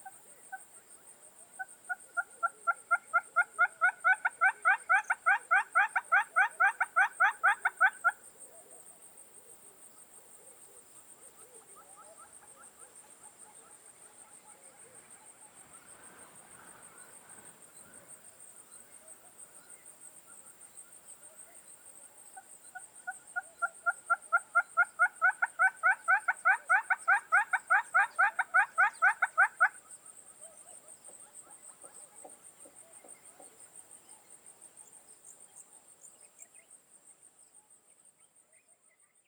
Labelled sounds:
Western Red-billed Hornbill (Tockus kempi)
- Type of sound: song